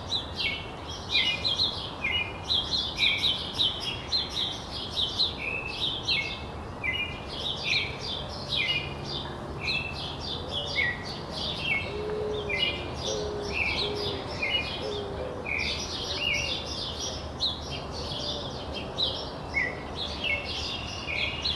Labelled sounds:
Creamy-bellied Thrush (Turdus amaurochalinus)
- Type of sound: song